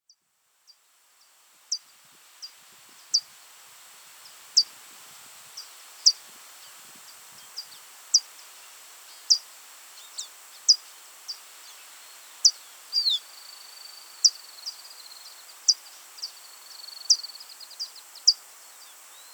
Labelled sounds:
Yellow-rumped Siskin (Spinus uropygialis)
- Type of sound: call, song
- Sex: male
- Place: Los Andes (near El Juncal), Los Andes, Valparaíso, Chile
- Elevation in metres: 2100
- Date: 2021-11-06 17:00
- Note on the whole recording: AB Recording 1-raw.wav